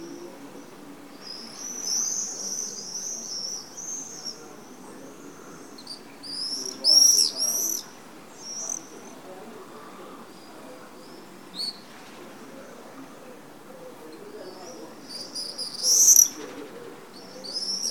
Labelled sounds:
Common Swift (Apus apus)
- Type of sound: call
- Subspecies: apus
- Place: Norwich, Norfolk, England, United Kingdom
- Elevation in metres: 10
- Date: 2020-07-01 21:20